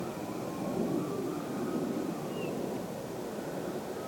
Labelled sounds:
Eurasian Bullfinch (Pyrrhula pyrrhula)
- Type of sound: nocturnal flight call
- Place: Tarnos, Landes, Nouvelle-Aquitaine, France
- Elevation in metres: 40
- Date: 2020-04-14 23:30
- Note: Filters used : high pass filter : 1000 kHz - 12 dB, amplify : 15dB